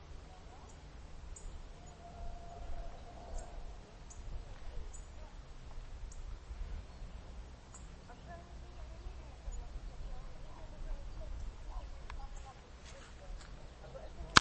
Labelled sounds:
Hawfinch (Coccothraustes coccothraustes)
- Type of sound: alarm call, call, flight call
- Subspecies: coccothraustes
- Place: Gmina Kęty (near Kęty), Powiat oświęcimski, Małopolskie, Poland
- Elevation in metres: 280
- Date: 2021-03-07 13:14